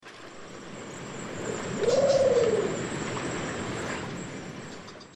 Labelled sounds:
Pacific Imperial Pigeon (Ducula pacifica)
- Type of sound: call
- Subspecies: pacifica
- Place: Caqalai Island, Fiji
- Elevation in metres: 1
- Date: 2012-06-12 15:45